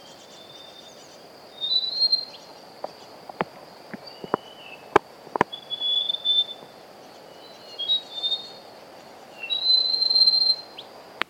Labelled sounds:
Mountain Tailorbird (Phyllergates cucullatus)
- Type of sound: song